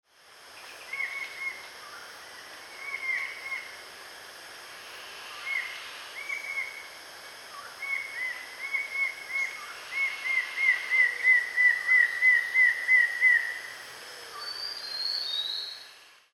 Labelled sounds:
King Bird-of-paradise (Cicinnurus regius)
- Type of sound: song
- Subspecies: coccineifrons
- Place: Nena River, West Sepik Province, Papua New Guinea
- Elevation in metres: 320
- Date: 2010-02-07 10:30